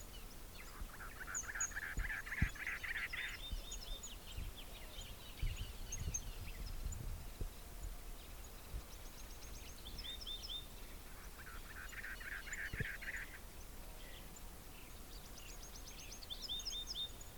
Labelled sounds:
Cactus Wren (Campylorhynchus brunneicapillus)